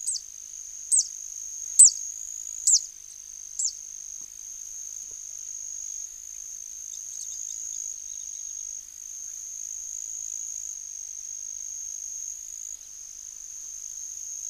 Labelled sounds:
Zitting Cisticola (Cisticola juncidis)